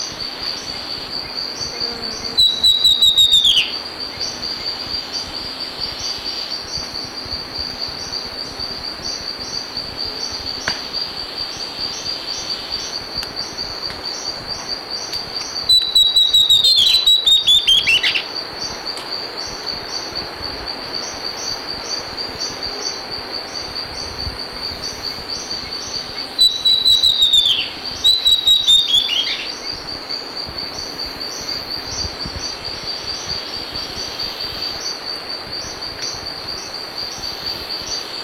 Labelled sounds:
Southern Chestnut-tailed Antbird (Sciaphylax hemimelaena)
- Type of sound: song
- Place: Buena Vista, Santa Cruz, Bolivia
- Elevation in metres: 200
- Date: 1994-12-28 07:30
- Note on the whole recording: ID certainty 100%. (Archiv. tape 25 side A track 23 seq. C)